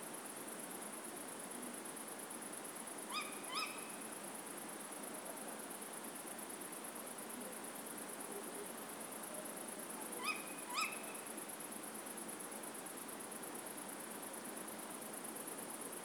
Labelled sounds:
Tawny Owl (Strix aluco)
- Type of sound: call